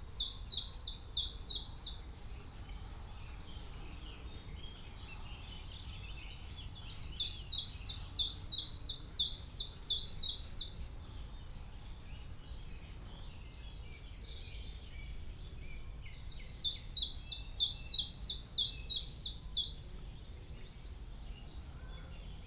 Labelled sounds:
Common Chiffchaff (Phylloscopus collybita)
- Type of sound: song